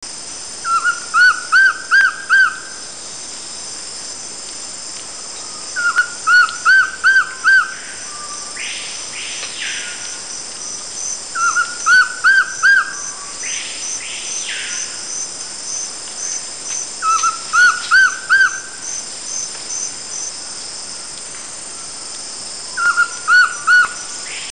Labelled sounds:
Collared Trogon (Trogon collaris)
- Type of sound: song
- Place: Sudadero, N of Puerto Maldonado (Madre de Dios), Peru
- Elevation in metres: 250
- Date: 2008-07-20 15:00